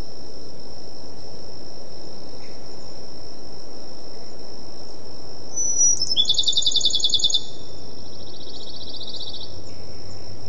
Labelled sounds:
Bachman's Sparrow (Peucaea aestivalis)
- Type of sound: song